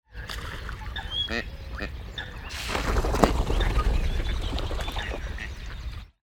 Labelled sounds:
Gadwall (Mareca strepera)
- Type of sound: flight call, song
- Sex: male
- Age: adult
- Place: Gmina Urszulin, Powiat włodawski, lubelskie, Poland
- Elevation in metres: 170
- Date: 2020-05-01 10:30